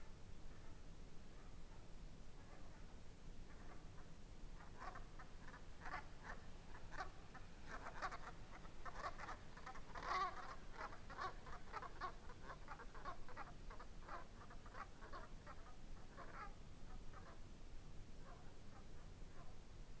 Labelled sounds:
Brant Goose (Branta bernicla)
- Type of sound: call, flight call, nocturnal flight call
- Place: Stiens, Leeuwarden, Friesland, Netherlands
- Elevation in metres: 0
- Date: 2022-10-19 04:14
- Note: Zoom H5 nocmig recording unedited